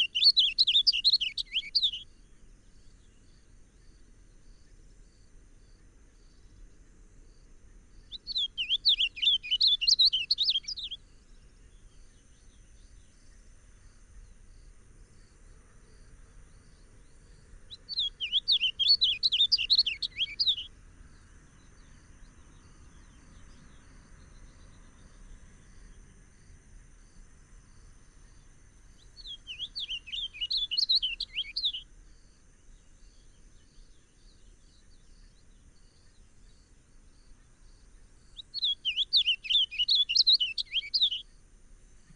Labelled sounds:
Grey-crowned Yellowthroat (Geothlypis poliocephala)
- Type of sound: song